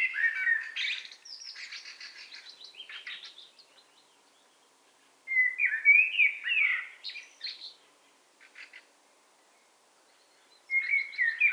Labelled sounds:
Common Blackbird (Turdus merula)
- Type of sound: song